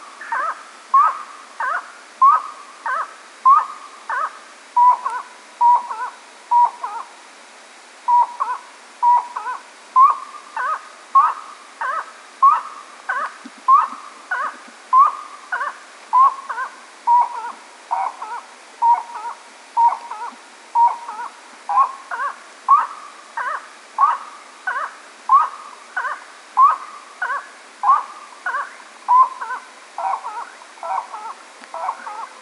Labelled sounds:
Grey-cowled Wood Rail (Aramides cajaneus)
- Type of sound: song
- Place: nascente ribeirão Monte Santo, Rio Sono, Tocantins, Brazil
- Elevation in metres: 300
- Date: 2016-08-29 18:00